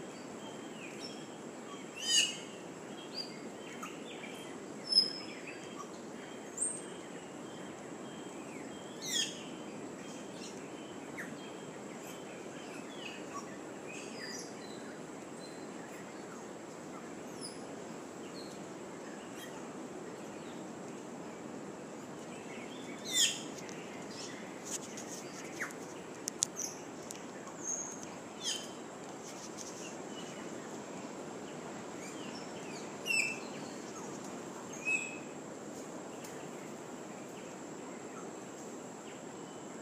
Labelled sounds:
Samoan Starling (Aplonis atrifusca)
- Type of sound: song